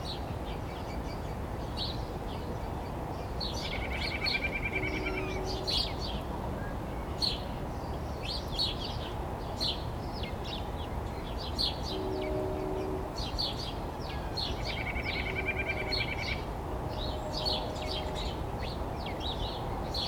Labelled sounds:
White-breasted Nuthatch (Sitta carolinensis)